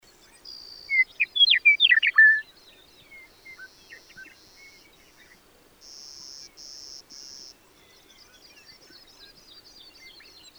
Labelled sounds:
Western Meadowlark (Sturnella neglecta)
- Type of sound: song
- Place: Old Post No. 43 (near Fir Mountain), Division No. 3, Saskatchewan, Canada
- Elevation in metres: 850
- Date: 2014-06-08 04:39
- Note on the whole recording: individual No 1 recorded today